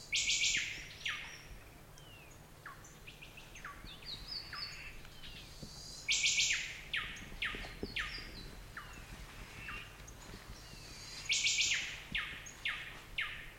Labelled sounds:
Regent Whistler (Pachycephala schlegelii)
- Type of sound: song